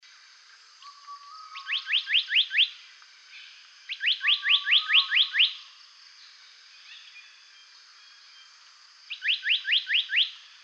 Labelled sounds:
Black-naped Monarch (Hypothymis azurea)
- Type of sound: call, song, song and call
- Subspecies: tytleri
- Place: Road to Chidya Tapu, South Andaman County, Andaman and Nicobar Islands, India
- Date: 2017-04-25 7:00